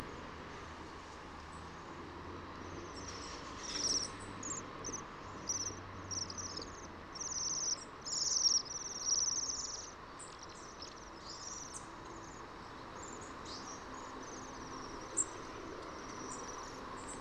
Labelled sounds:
Bohemian Waxwing (Bombycilla garrulus)
- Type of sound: call
- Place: Dublin, South Dublin, County Dublin, Ireland
- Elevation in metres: 90
- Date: 2023-12-13 14:00